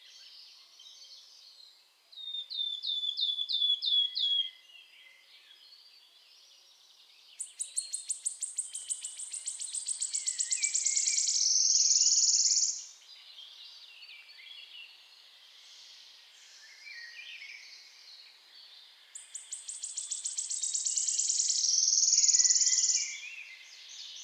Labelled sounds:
Wood Warbler (Phylloscopus sibilatrix)
- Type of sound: song